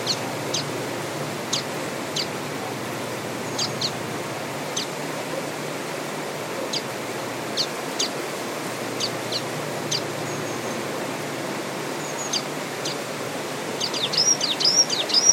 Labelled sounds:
Common Waxbill (Estrilda astrild)